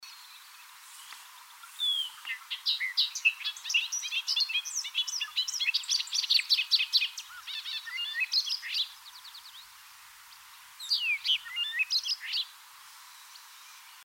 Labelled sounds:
Bobolink (Dolichonyx oryzivorus)
- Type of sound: song
- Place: Indian Springs Metropark, Oakland County, Michigan, United States
- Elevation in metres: 300
- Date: 2016-06-03 10:00